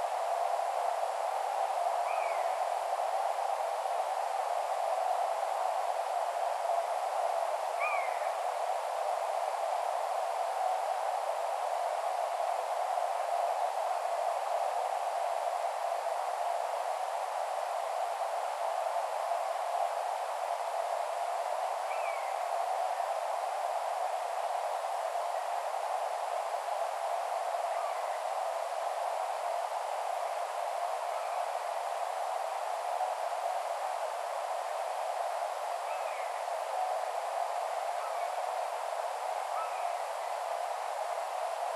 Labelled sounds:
Common Buzzard (Buteo buteo)